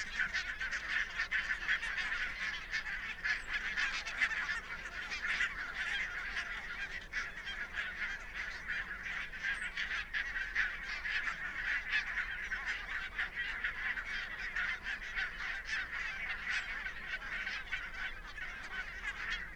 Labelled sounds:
Barnacle Goose (Branta leucopsis)